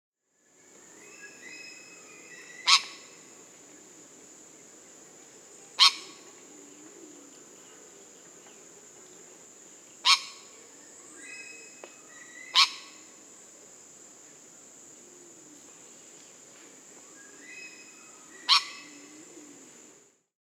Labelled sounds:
Halmahera Paradise-crow (Lycocorax pyrrhopterus)
- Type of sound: call
- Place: Weda, Central Halmahera, North Maluku, Indonesia
- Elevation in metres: 80
- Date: 2019-09-01 08:00